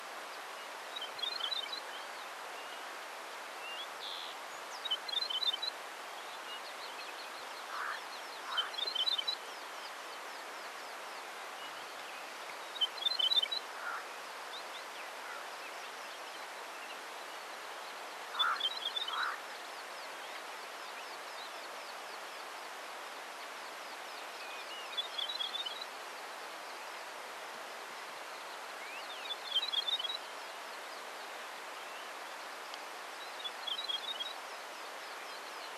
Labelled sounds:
Large-billed Lark (Galerida magnirostris)
- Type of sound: song
- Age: adult
- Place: Aberdeen Plain, Western District, Eastern Cape, South Africa
- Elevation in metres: 460
- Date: 2020-02-09 11:00
- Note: Bird singing from a fence post in the middle of an open plain in the southern Karoo in mid summer